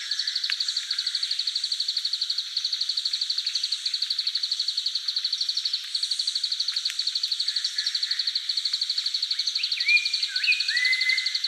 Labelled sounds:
Tanzanian Illadopsis (Illadopsis distans)